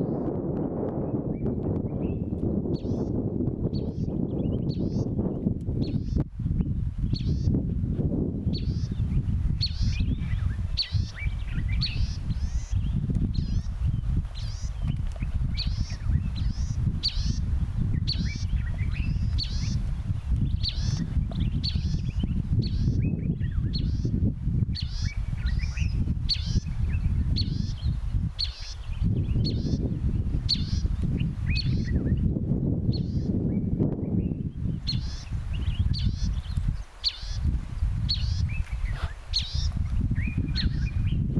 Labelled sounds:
Lazy Cisticola (Cisticola aberrans)
- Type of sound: call